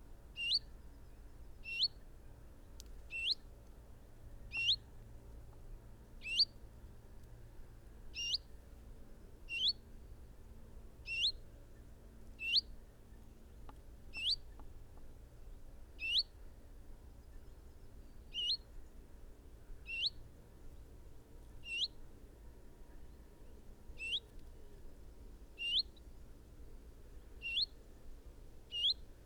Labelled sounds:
Willow Warbler (Phylloscopus trochilus)
- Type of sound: call